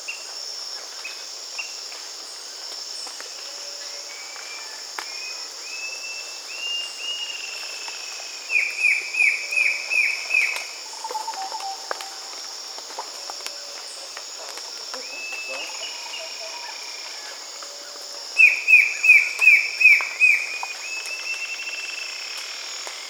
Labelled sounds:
Yellow-billed Jacamar (Galbula albirostris)